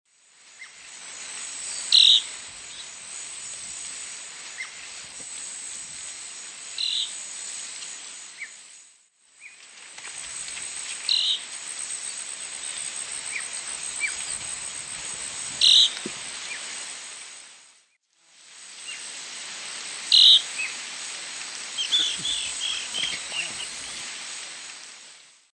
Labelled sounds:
Mottle-backed Elaenia (Elaenia gigas)
- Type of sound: call, song
- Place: Orellana: river island at Añangu, Ecuador
- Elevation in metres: 220